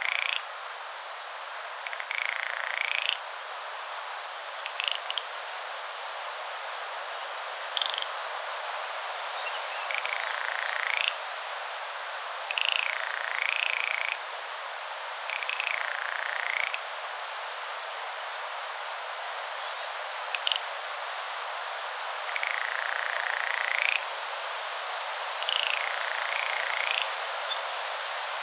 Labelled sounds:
Baillon's Crake (Zapornia pusilla)
- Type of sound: song